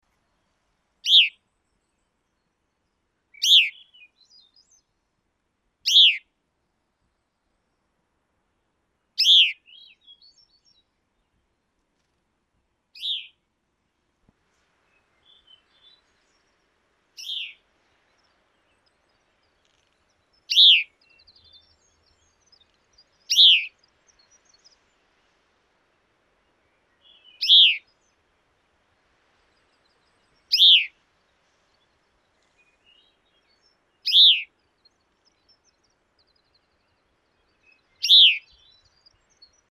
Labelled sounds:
Bicknell's Thrush (Catharus bicknelli)
- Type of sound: call
- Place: Cannon Mountain, Grafton Co., New Hampshire, United States
- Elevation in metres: 1200
- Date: 2010-06-08 05:00